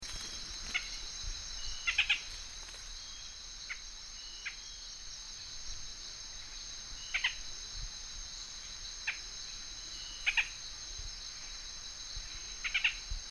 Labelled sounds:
Ruddy Foliage-gleaner (Clibanornis rubiginosus)
- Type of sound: call
- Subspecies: fumosus
- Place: Estación Biológica Las Cruces, San Vito de Coto Brus, Puntarenas, Costa Rica
- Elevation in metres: 1150
- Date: 2013-06-25 17:55
- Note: Given at dusk on Rio Java Trail. Seemed to be getting ready to roost. I believe this is the same individual as XC167539. I saw a foliage-gleaner moving through the understory while making this recording, but noted both Ruddy and Chiriquí Foliage-gleaners in the vicinity. At the time of the recording I believed this was more likely a Ruddy Foliage-gleaner but I'm now not so sure